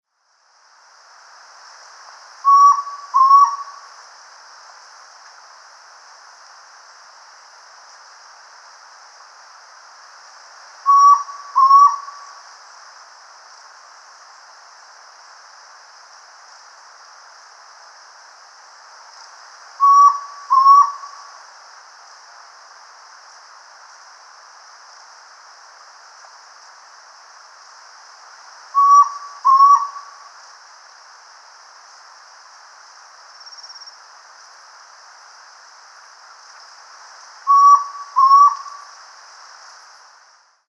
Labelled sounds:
White-throated Antpitta (Grallaria albigula)
- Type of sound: song
- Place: Acambuco, Tartagal, Salta, Argentina
- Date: 2005-03-28